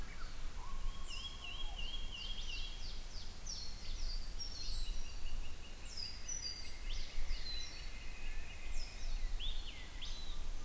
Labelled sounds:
Leaden Flycatcher (Myiagra rubecula)
- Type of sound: song
- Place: Gympie National Park, Queensland, Australia
- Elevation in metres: 190
- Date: 2015-09-02 06:27
- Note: Habitat: Corymbia citriodora subsp. variegata woodland usually including Eucalyptus siderophloia or E. crebra (sub coastal ranges), E. propinqua and E. acmenoides or E. carnea. Lophostemon confertus often present in gullies and as a sub-canopy or understorey tree. Mixed understorey of grasses, shrubs and ferns. Occurs on hills and ranges. An number of unknown on this segment: 1st Mystery: 1s to 3s - beginning at 3 kHz rising to 3.4 kHz as a series of 5 v-shaped notes. 2nd Mystery: Begins at 4.6s and ends at 8.5s - 18 notes from 2.48 kHz to 2.92 kHz. each note identical in frequency - could this be a Brown Treecreeper or a White-throated Treecreeper. 3rd Mystery: Begins at 9.3s and ends at 10.33s Appears as a large loopy V. Lowest frequency is 1.86 kHz at the bottom of the V and the highest frequency at the top of the arms of the V is 4.05 kHz on the right arm the left arm is only at 3.75 kHz. You can only see the left arm and heading down to the bottom of the V